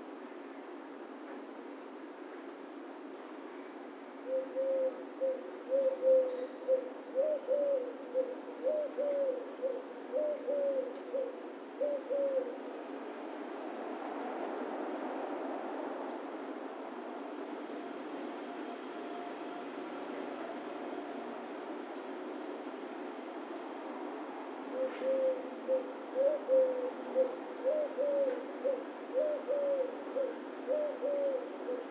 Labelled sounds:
Eurasian Collared Dove (Streptopelia decaocto)
- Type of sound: song